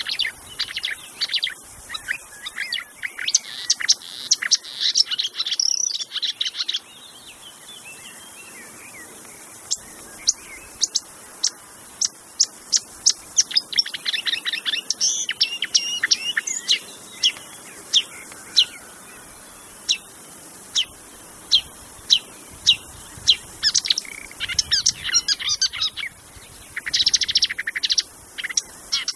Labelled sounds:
Marsh Warbler (Acrocephalus palustris)
- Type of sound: song